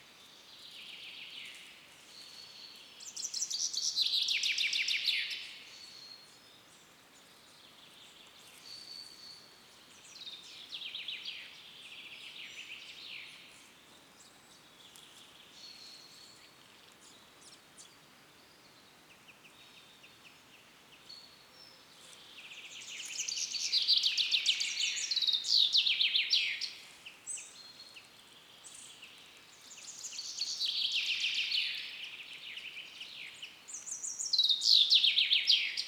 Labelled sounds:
Common Chaffinch (Fringilla coelebs)
- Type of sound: song